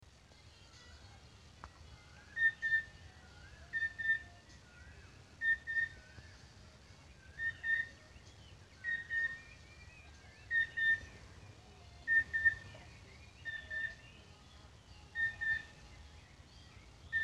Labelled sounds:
Chestnut-winged Cuckoo (Clamator coromandus)
- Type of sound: song
- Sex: male
- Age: adult
- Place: Meilin Reservoir, Shenzhen Shi, Guangdong Sheng, China
- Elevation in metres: 40
- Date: 2018-04-15 18:38